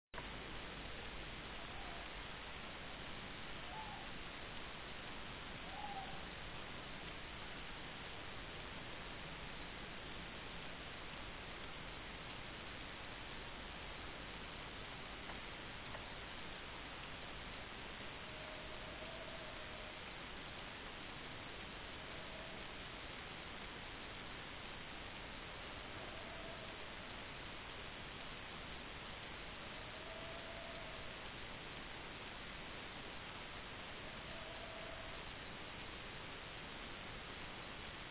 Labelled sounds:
Tawny Owl (Strix aluco)
- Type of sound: Trill, song
- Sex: male
- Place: Le Grand-Pressigny, Indre-et-Loire, Centre, France
- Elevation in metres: 70
- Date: 2014-02-26 23:00
- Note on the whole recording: Bird is alone in a steel dutch barn which the pair use frequently, both alone and together. The male initiates the sequence with gentle hoots and he begins to trill. Recorded in the stone barn next door using Apple Ipod, poor sound quality, noise removal employed